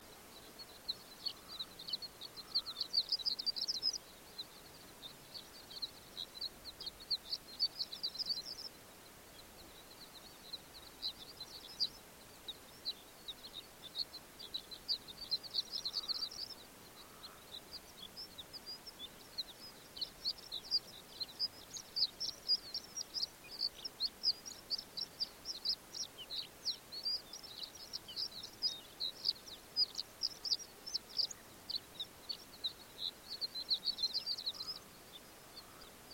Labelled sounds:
Horned Lark (Eremophila alpestris)
- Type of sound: song
- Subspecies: brandti
- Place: Baatsagaan, Bayankhongor, Mongolia
- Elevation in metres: 1300
- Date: 2017-05-26 08:00